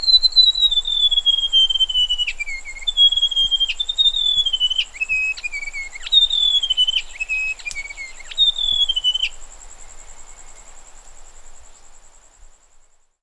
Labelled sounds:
White-throated Gerygone (Gerygone olivacea)
- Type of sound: song
- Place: Normanton, Carpentaria Shire, Queensland, Australia
- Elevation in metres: 30
- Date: 2013-04-28 09:00